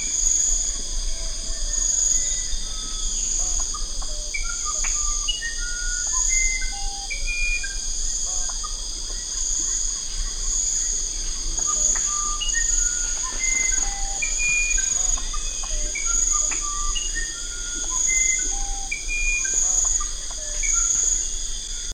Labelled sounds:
Musician Wren (Cyphorhinus arada)
- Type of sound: song